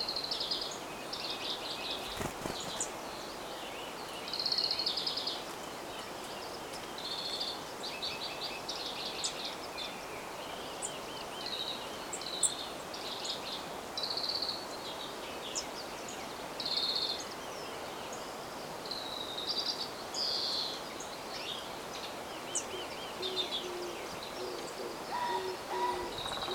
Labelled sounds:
Grey-capped Greenfinch (Chloris sinica)